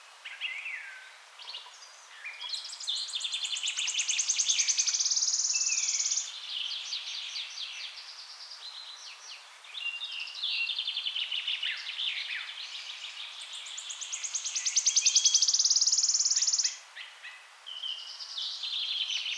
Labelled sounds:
Wood Warbler (Phylloscopus sibilatrix)
- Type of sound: song